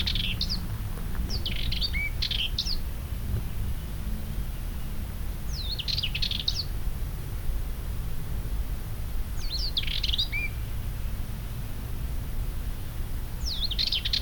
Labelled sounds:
Sardinian Warbler (Curruca melanocephala)
- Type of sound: song
- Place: Partenza percorso escursionistico tempesta busatta, Trentino, Trentino-Alto Adige, Italy
- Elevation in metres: 180
- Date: 2021-06-19 07:00